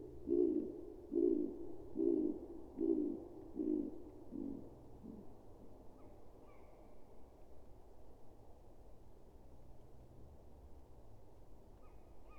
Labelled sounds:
Great Grey Owl (Strix nebulosa)